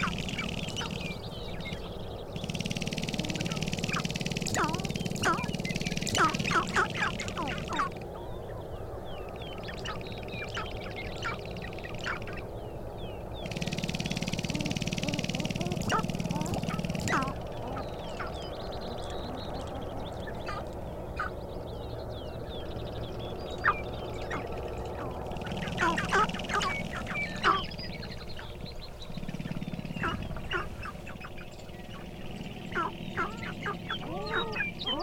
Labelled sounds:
Sharp-tailed Grouse (Tympanuchus phasianellus)